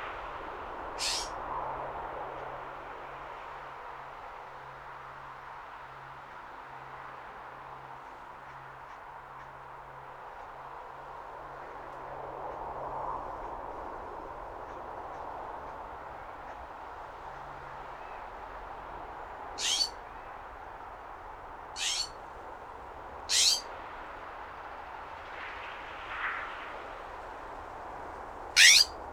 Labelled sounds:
California Scrub Jay (Aphelocoma californica)
- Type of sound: call